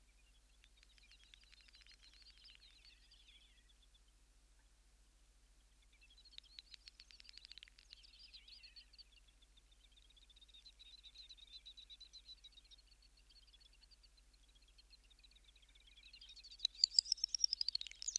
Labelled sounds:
Great Snipe (Gallinago media)